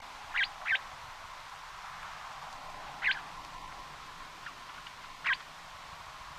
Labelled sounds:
California Thrasher (Toxostoma redivivum)
- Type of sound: ID certainty 100%. (Archiv. tape 500 side A track 449 seq. A)